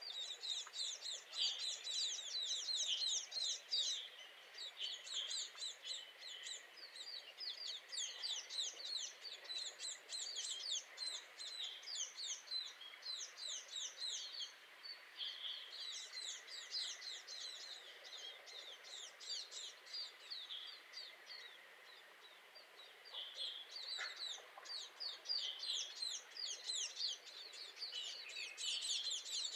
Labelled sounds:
Scaly-breasted Munia (Lonchura punctulata)
- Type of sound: begging call